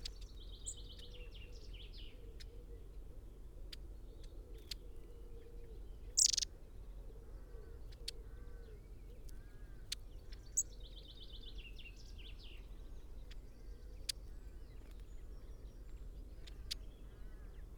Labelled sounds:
Long-tailed Tit (Aegithalos caudatus)
- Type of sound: call